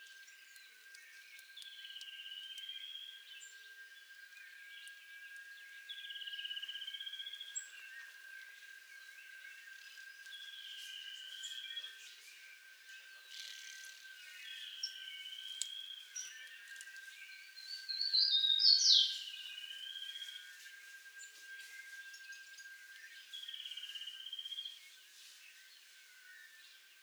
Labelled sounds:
Fan-tailed Warbler (Basileuterus lachrymosus)